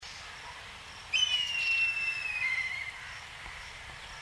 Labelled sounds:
Black Kite (Milvus migrans)
- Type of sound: flight call
- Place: Tiswadi (near Santa Cruz), North Goa, Goa, India
- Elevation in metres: 0
- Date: 2017-01-05 10:30